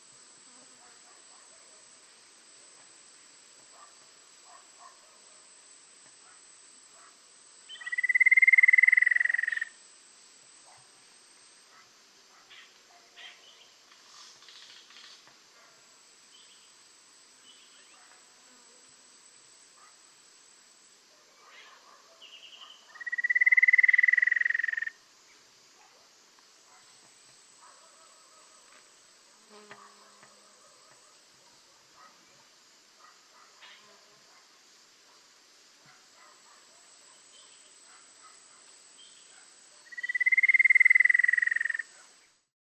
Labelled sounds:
Spot-backed Antwren (Herpsilochmus dorsimaculatus)
- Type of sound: song